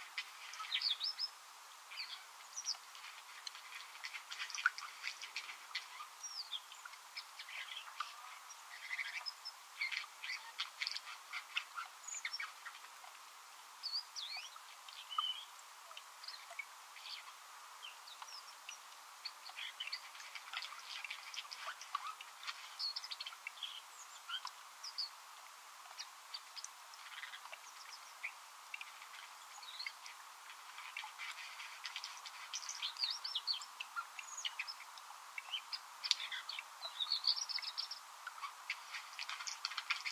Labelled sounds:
Black Redstart (Phoenicurus ochruros)
- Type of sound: subsong